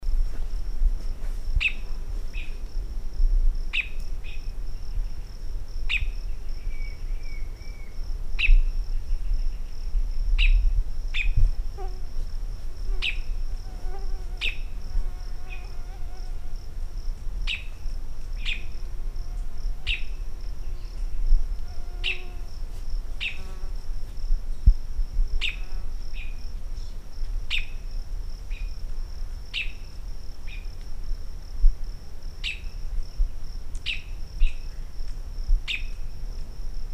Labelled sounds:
White-shouldered Fire-eye (Pyriglena leucoptera)
- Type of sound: call
- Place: Reserva Volta Velha, Itapoá, SC, Brazil
- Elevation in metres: 50
- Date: 2008-04-12 08:04